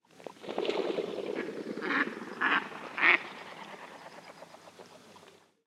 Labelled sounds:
Pacific Black Duck (Anas superciliosa)
- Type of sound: call
- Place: Bowra Station, near Cunnamulla, Queensland, Australia
- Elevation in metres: 200
- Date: 2018-08-20 09:00